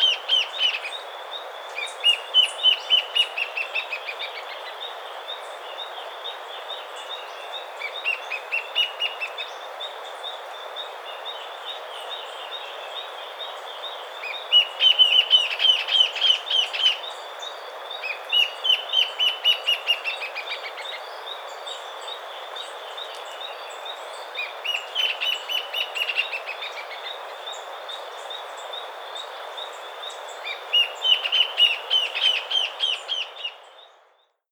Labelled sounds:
Parker's Antbird (Cercomacroides parkeri)
- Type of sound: song